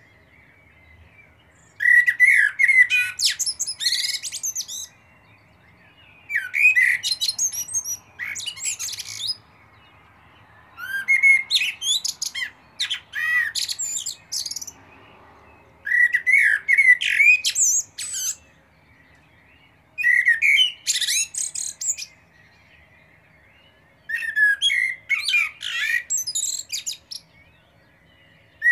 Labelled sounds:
Common Blackbird (Turdus merula)
- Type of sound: song